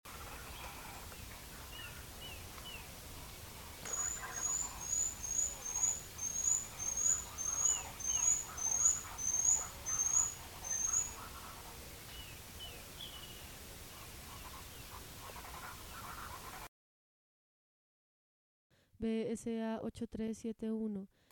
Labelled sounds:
Moustached Puffbird (Malacoptila mystacalis)
- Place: Vereda Los Bohíos, Hacienda Tintiná, Cuenca río Tapias, Guadual y borde de cañada, Colombia
- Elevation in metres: 830
- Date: 2002-03-02